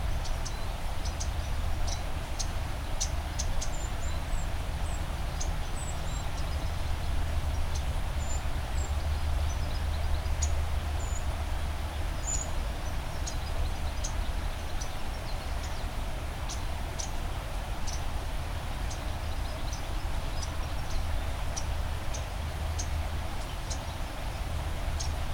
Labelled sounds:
Cetti's Warbler (Cettia cetti)
- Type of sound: alarm call
- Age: juvenile
- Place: L'Alt Empordà (near Castelló d'Empúries), Girona, Catalunya, Spain
- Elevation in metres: 0
- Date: 2015-08-01 10:30
- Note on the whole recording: the noise in the background is a irrigation canal with fast flowing water